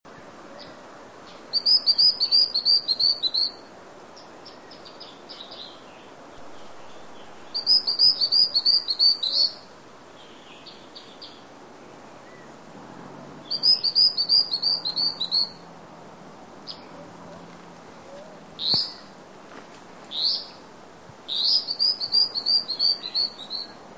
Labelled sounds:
White-bibbed Antbird (Myrmoderus loricatus)
- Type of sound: song
- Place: Itatiaia NP, RJ, Brazil
- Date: 1997-09-08